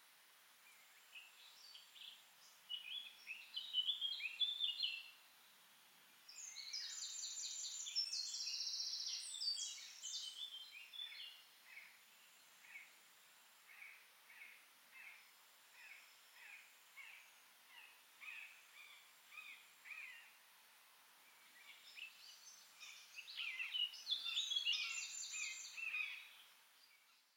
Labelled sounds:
Eurasian Blackcap (Sylvia atricapilla)
- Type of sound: song